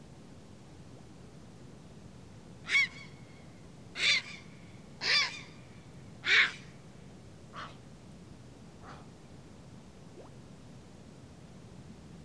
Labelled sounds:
Grey Heron (Ardea cinerea)
- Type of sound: nocturnal flight call
- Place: Ballyvoge, Cork, County Cork, Ireland
- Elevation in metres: 50
- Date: 2022-06-22 02:00